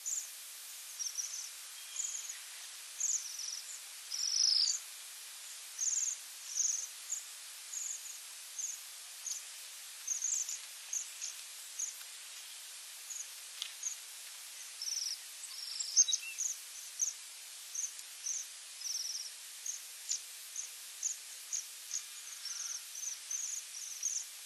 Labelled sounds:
Bohemian Waxwing (Bombycilla garrulus)
- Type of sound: call
- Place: Newcomb, Essex County, New York, United States
- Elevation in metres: 500
- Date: 2017-01-29 13:30